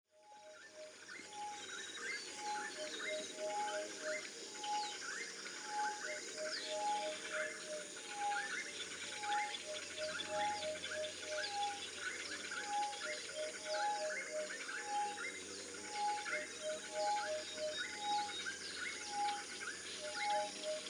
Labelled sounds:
Lowland Sooty Boubou (Laniarius leucorhynchus)
- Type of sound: song
- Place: Kakum NP, Ghana
- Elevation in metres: 140
- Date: 2017-11-06 08:09
- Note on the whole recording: Duett song